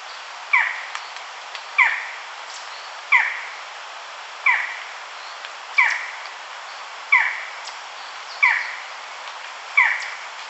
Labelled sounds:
Barred Forest Falcon (Micrastur ruficollis)
- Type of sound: song